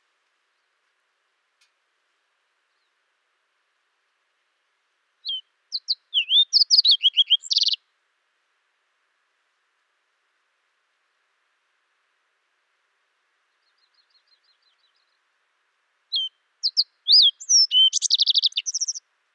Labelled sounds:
Slate-colored Fox Sparrow (Passerella schistacea)
- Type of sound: song